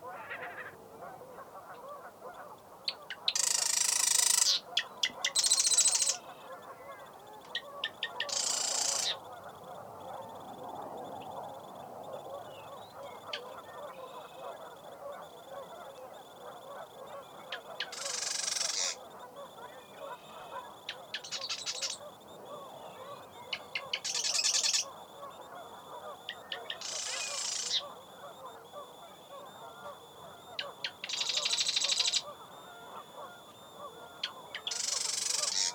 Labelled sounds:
Marsh Wren (Cistothorus palustris)
- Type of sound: song